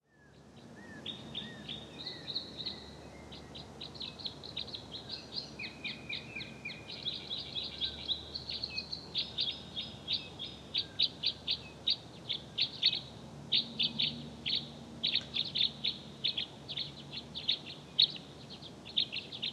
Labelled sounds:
Red Crossbill (Loxia curvirostra)
- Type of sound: flight call
- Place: Överrödå, Umeå, Västerbottens län, Sweden
- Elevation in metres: 280
- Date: 2022-01-24 08:00